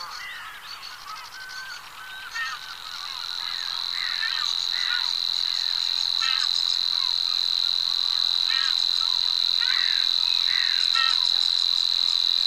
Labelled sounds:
Savi's Warbler (Locustella luscinioides)
- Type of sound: song